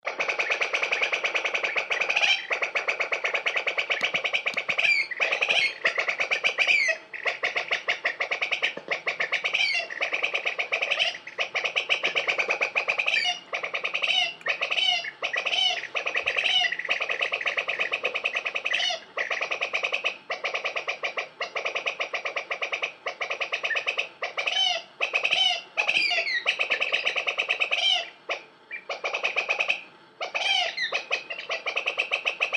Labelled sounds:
Pied Avocet (Recurvirostra avosetta)
- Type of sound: call
- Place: Chanteloup reserve, Olonne-sur-Mer, Vendee, France
- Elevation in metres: 0
- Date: 1978-05-31 14:45
- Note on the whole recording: calls recorded at nest site during agonistic interactions between several breeding pairs